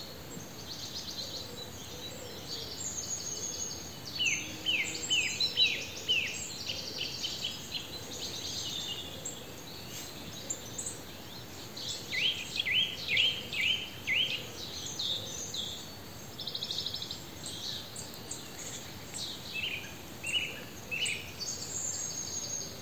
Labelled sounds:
Song Thrush (Turdus philomelos)
- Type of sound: song